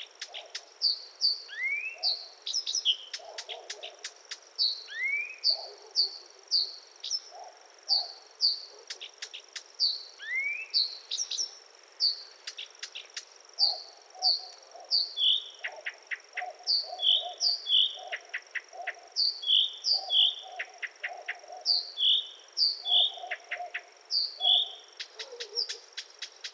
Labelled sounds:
Blyth's Reed Warbler (Acrocephalus dumetorum)
- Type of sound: song